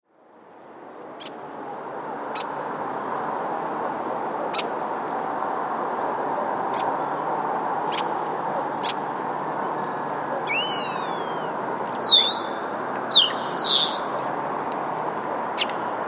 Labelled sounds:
Spotless Starling (Sturnus unicolor)
- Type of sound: song
- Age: adult
- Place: Sisalde, Ames, A Coruña, Galicia, Spain
- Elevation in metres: 30
- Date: 2020-11-28 10:00
- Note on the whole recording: Bird perched in the top of eucaliptus repit three phrases ( kisses, whistles and scratched record )